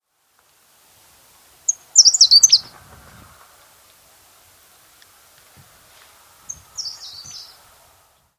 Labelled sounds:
Plain Leaf Warbler (Phylloscopus neglectus)
- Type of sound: song
- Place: Chashm, Mahdishahr, Semnan Province, Iran
- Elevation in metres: 2300
- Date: 2019-04-28 11:00